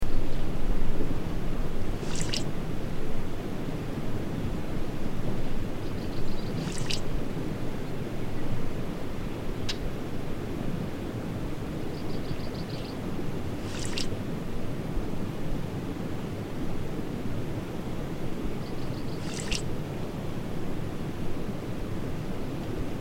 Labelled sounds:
Brewer's Blackbird (Euphagus cyanocephalus)
- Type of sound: call, song
- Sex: male
- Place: CR39N, San Miguel County, Colorado, United States
- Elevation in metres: 2300
- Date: 2014-05-23 19:50
- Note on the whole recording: Songs and call notes from male given from snags along watercourse near grazing land/old burn area on cold spring late afternoon. ~18m from mic